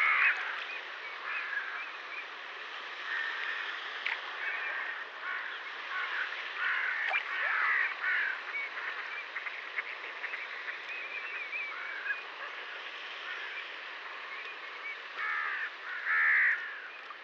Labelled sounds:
Eurasian Teal (Anas crecca)
- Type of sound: call